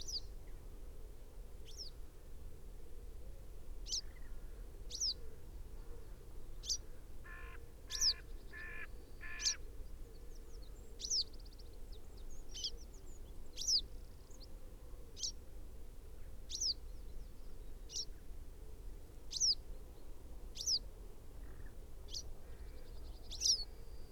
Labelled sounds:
Western Yellow Wagtail (Motacilla flava)